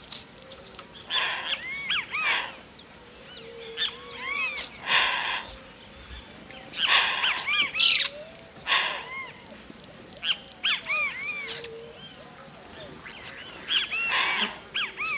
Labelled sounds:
Hoatzin (Opisthocomus hoazin)
- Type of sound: call